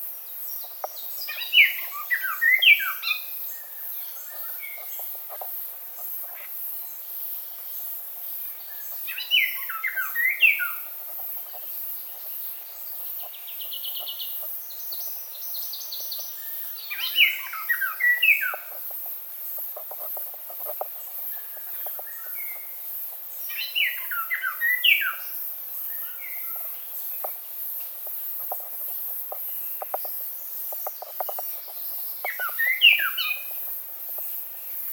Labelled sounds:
African Hill Babbler (Sylvia abyssinica)
- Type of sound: song